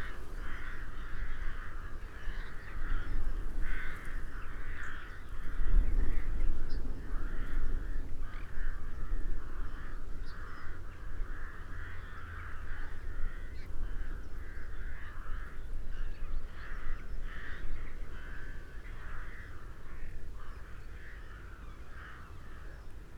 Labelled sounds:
Rook (Corvus frugilegus)